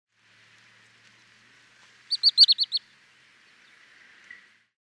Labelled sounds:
Wood Sandpiper (Tringa glareola)
- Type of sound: call
- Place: Gefersa reservoir, Addis Ababa, Ethiopia
- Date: 2015-11-29 16:00